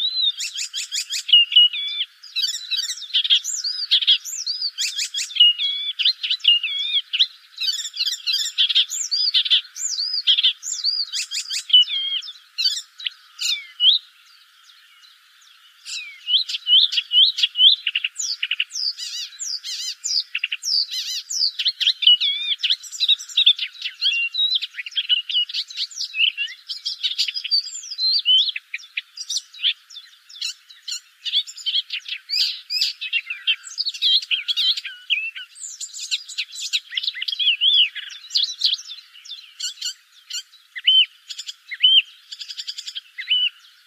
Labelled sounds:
Icterine Warbler (Hippolais icterina)
- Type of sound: song